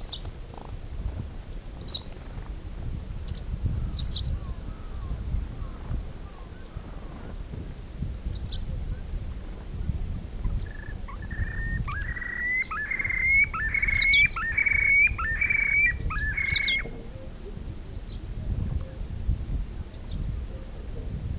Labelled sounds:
White Wagtail (Motacilla alba)
- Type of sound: call